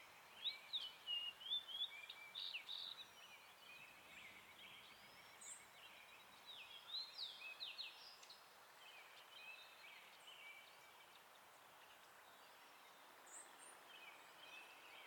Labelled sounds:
Red Fox Sparrow (Passerella iliaca)